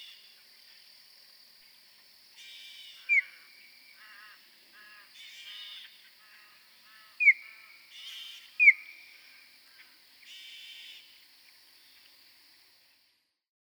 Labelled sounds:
Western Osprey (Pandion haliaetus)
- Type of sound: call